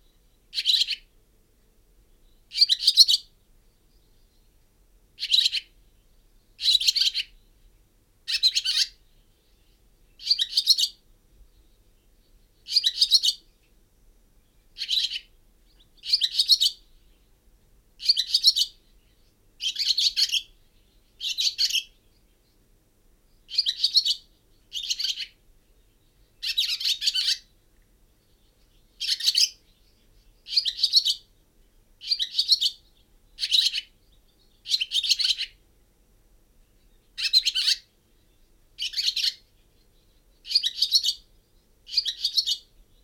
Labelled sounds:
Barn Swallow (Hirundo rustica)
- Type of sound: call